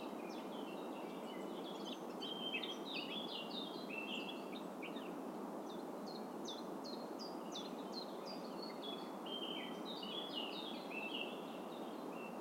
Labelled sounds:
Eurasian Blackcap (Sylvia atricapilla)
- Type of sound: song